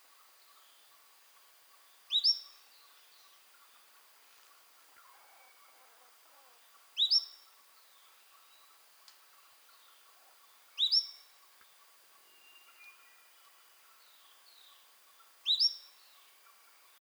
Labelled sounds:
Cordilleran Flycatcher (Empidonax occidentalis)
- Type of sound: male position note